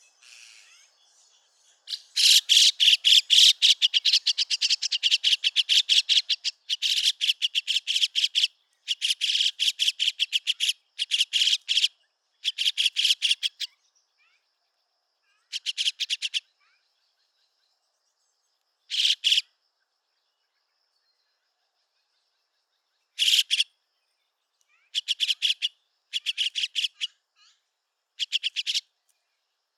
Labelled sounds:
White-shouldered Starling (Sturnia sinensis)
- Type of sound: call